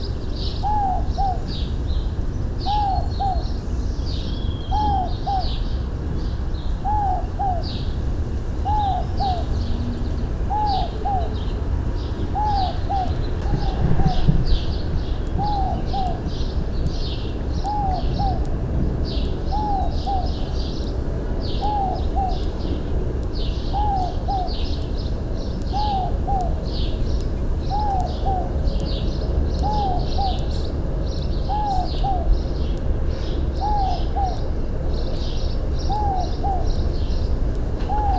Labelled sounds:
Inca Dove (Columbina inca)
- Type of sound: song
- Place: Lomas de Bezares Miguel Hidalgo Mexico city, Mexico
- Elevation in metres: 2500
- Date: 2018-06-04 16:30